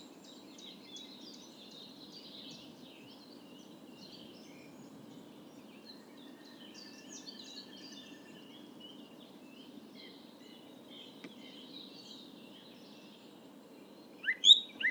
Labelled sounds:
Song Thrush (Turdus philomelos)
- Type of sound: song